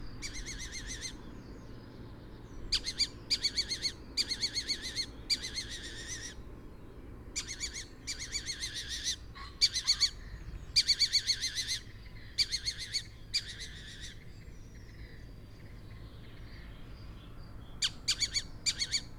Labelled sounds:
Little Owl (Athene noctua)
- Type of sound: call
- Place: Ryedale District (near Helperthorpe), North Yorkshire, England, United Kingdom
- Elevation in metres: 70
- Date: 2017-04-05 05:47